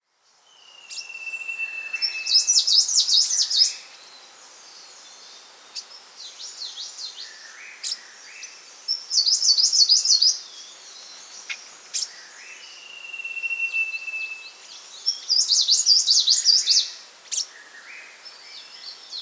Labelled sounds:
Blyth's Leaf Warbler (Phylloscopus reguloides)
- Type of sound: song
- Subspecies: ticehursti
- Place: Doi Inthanon National Park, Summit, Thailand
- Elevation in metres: 2500
- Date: 2021-03-27 08:22